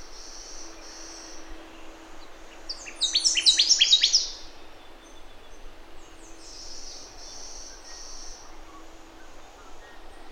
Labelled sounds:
Connecticut Warbler (Oporornis agilis)
- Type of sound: song